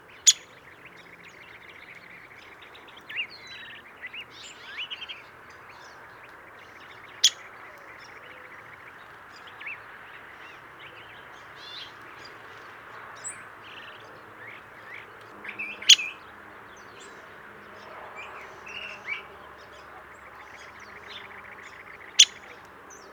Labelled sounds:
Ladder-backed Woodpecker (Dryobates scalaris)
- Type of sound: call
- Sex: male
- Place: Hereford, Cochise County, Arizona, United States
- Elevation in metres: 1500
- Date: 2020-01-17 08:00